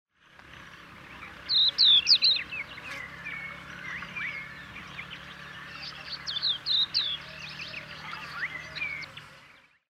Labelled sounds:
Pale White-eye (Zosterops flavilateralis)
- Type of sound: song
- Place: Near Lembeni, Kilimanjaro, Tanzania
- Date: 2019-10-31 09:30